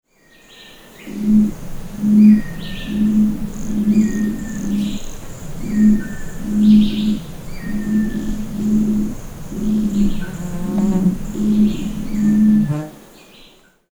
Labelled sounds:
Red-ruffed Fruitcrow (Pyroderus scutatus)
- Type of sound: canto
- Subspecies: scutatus
- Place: Parque Estadual de Intervales, Brazil
- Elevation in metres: 950
- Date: 2018-01-26 10:00